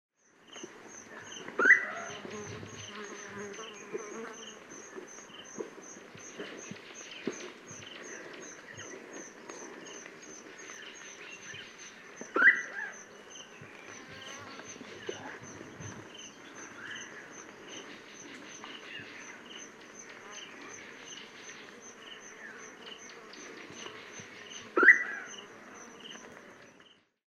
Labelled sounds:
African Pitta (Pitta angolensis)